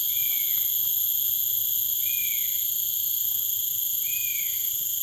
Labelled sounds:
Crested Honey Buzzard (Pernis ptilorhynchus)
- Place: Kecamatan Semboja, Kabupaten Kutai Kartanegara, Kalimantan Timur, Indonesia
- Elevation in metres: 40
- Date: 2021-12-14 12:00